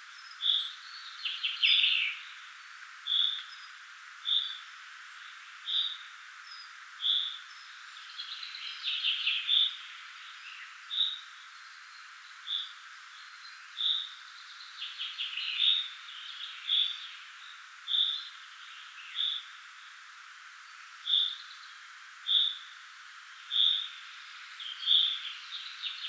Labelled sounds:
Common Chaffinch (Fringilla coelebs)